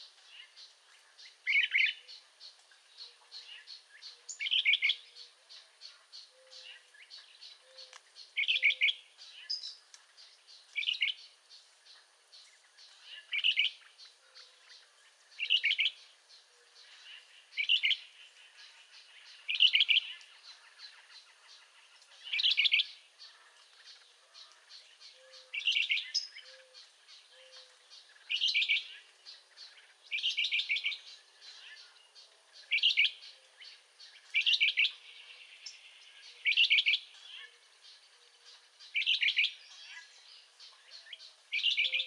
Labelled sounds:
Crissal Thrasher (Toxostoma crissale)
- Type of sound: call